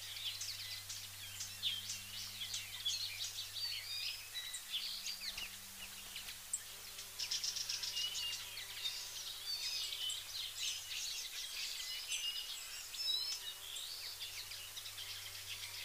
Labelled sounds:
Common Linnet (Linaria cannabina)